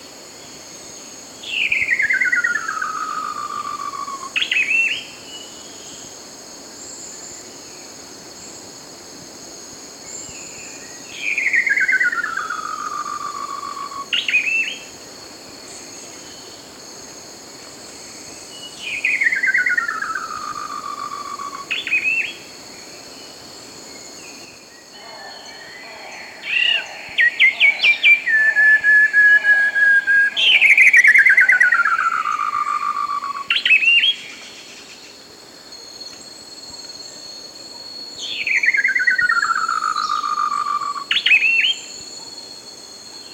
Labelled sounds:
White-browed Shama (Copsychus luzoniensis)
- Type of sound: song
- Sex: male
- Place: Pagbilao, Quezon, Calabarzon, Philippines
- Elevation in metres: 170
- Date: 1985-04-16 07:30
- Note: One male, close to ground, staring at me. Primary forest edge with dense undergrowth along stream